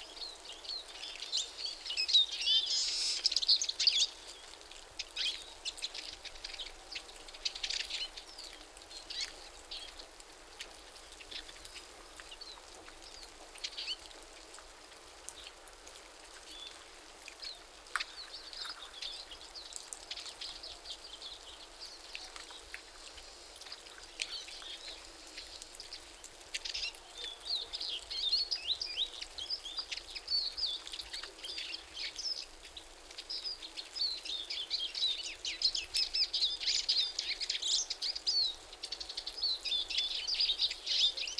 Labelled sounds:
Eurasian Siskin (Spinus spinus)